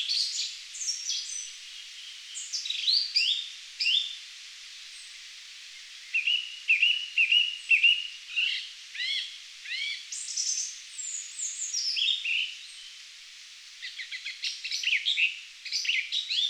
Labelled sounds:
Song Thrush (Turdus philomelos)
- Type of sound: song